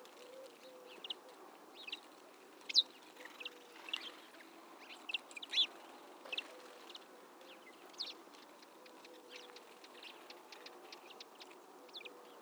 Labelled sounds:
Desert Sparrow (Passer simplex)
- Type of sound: call, flight call
- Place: Nord Erg Chebbi desert, Errachidia Province, Drâa-Tafilalet, Morocco
- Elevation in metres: 750
- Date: 2024-03-09 08:30